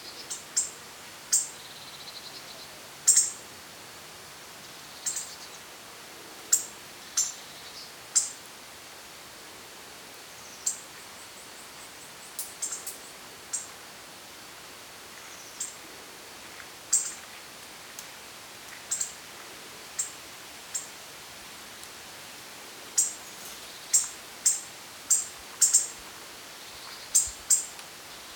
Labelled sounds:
Hawfinch (Coccothraustes coccothraustes)
- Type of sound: call
- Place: Regéc, Gönc District, Borsod-Abaúj-Zemplén, Hungary
- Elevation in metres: 600
- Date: 2023-06-29 13:37